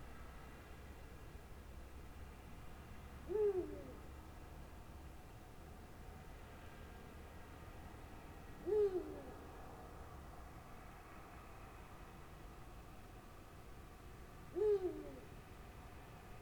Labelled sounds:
Eurasian Eagle-Owl (Bubo bubo)
- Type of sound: song